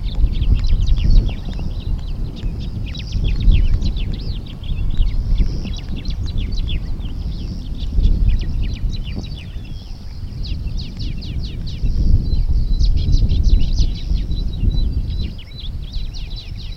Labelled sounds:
Melodious Lark (Mirafra cheniana)